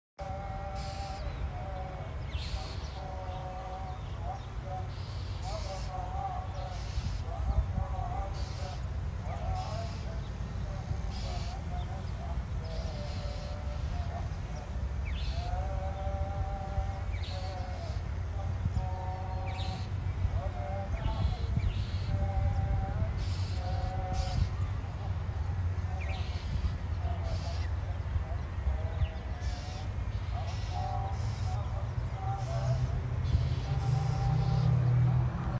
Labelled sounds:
Northern Mockingbird (Mimus polyglottos)
- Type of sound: prayer sounds in background
- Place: Willow Springs Park (near Long Beach), Los Angeles County, California, United States
- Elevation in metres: 40
- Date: 2022-07-09 08:30